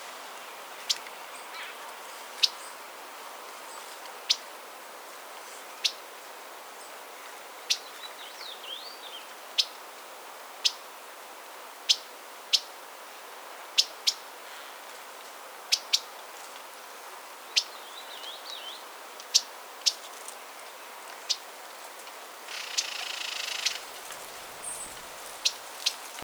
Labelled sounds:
Red-breasted Chat (Granatellus venustus)